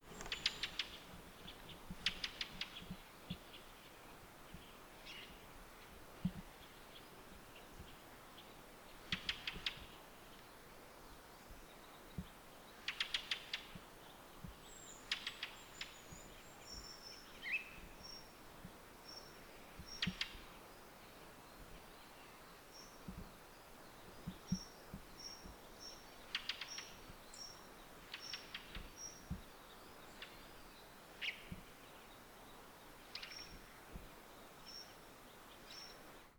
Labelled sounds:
Ring Ouzel (Turdus torquatus)
- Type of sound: alarm call
- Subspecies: alpestris
- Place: Opština Berane, Montenegro
- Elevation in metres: 1800
- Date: 2018-10-03 07:00